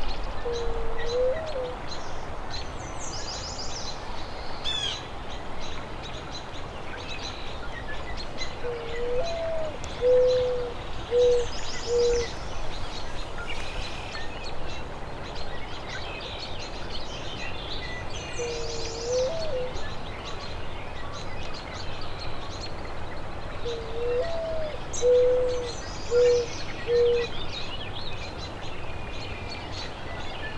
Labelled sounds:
Mourning Dove (Zenaida macroura)
- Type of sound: song